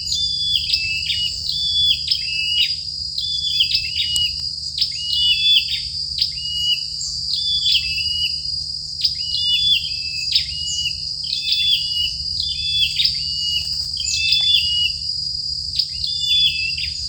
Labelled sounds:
Ashy Tailorbird (Orthotomus ruficeps)
- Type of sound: song